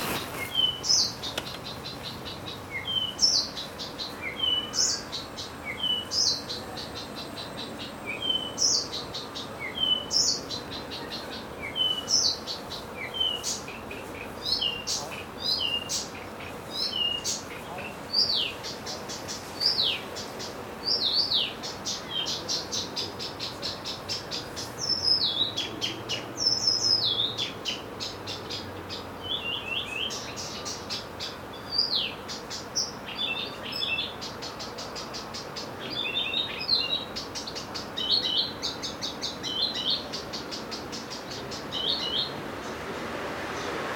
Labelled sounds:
Blyth's Reed Warbler (Acrocephalus dumetorum)
- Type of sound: song